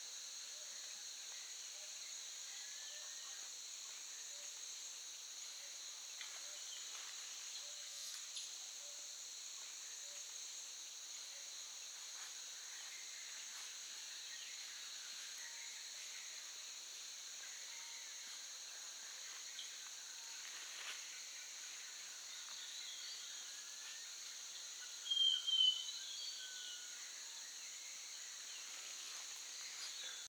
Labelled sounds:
Green Hylia (Hylia prasina)
- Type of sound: song